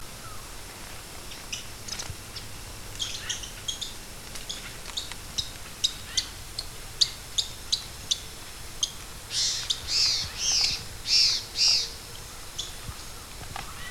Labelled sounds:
Mottle-cheeked Tyrannulet (Phylloscartes ventralis)
- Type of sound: call
- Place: Serra da Graciosa, Paraná, Brazil
- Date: 2004-08-08 09:00
- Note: ID certainty 80%. (Archiv. tape 333 side A track 25 seq. B)